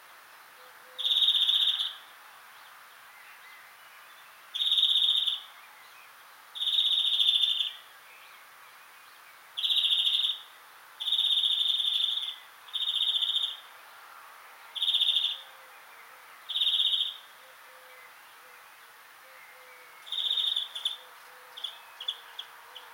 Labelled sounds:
European Greenfinch (Chloris chloris)
- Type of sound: call